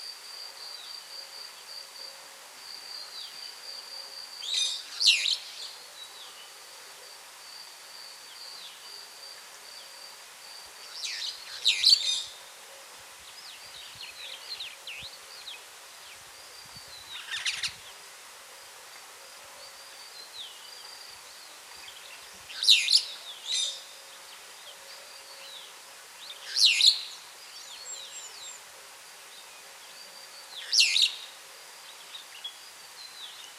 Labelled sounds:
Red-bellied Parrot (Poicephalus rufiventris)
- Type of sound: call